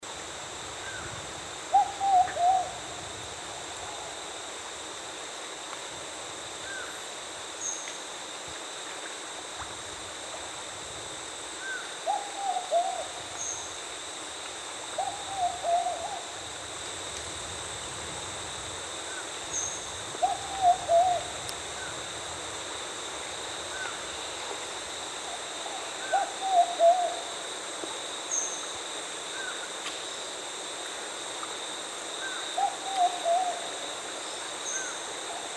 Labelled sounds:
Plumbeous Pigeon (Patagioenas plumbea)
- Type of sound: song
- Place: Rio Teuini, Serginal Tupy, Pauini, Amazonas, Brazil
- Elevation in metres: 100
- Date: 2013-05-07 15:00